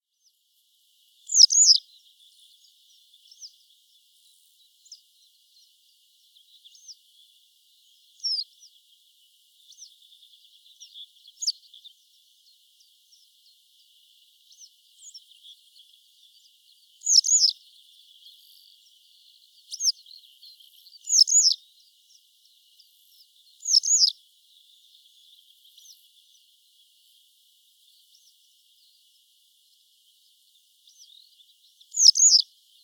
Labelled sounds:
Western Yellow Wagtail (Motacilla flava)
- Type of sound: call
- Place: Gartower See, Gartow, Niedersachsen, Germany
- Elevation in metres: 15
- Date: 2012-07-04
- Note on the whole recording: at a pasture surrounded by meadows